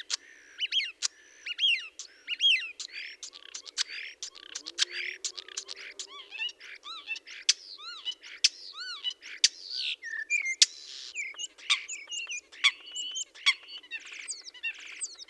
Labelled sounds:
Common Starling (Sturnus vulgaris)
- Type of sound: song
- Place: Palupõhja, Puhja Parish, Tartumaa, Estonia
- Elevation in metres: 40
- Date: 2012-03-23 18:00